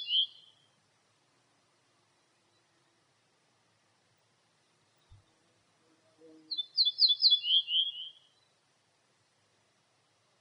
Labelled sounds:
Ortolan Bunting (Emberiza hortulana)
- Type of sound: song